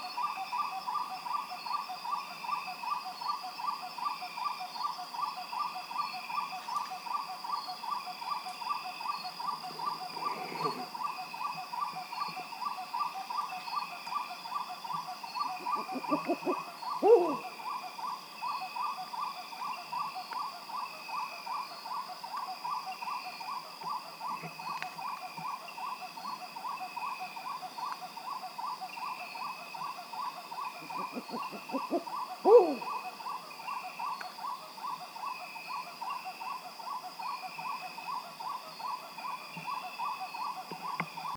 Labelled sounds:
Spot-winged Wood Quail (Odontophorus capueira)
- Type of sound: song